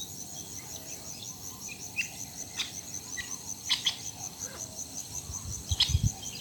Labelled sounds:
Northern Rosella (Platycercus venustus)
- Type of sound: call
- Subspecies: venustus
- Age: adult
- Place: Muirhead, City of Darwin, Northern Territory, Australia
- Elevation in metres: 20
- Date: 2022-02-16 18:18
- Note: calls made from perch